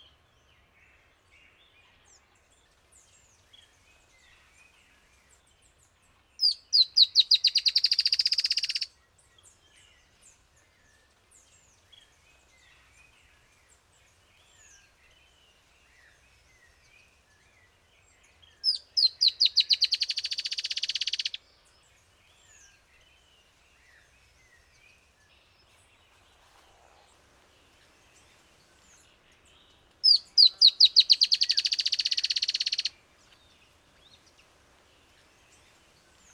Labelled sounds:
Dusky-tailed Antbird (Drymophila malura)
- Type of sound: song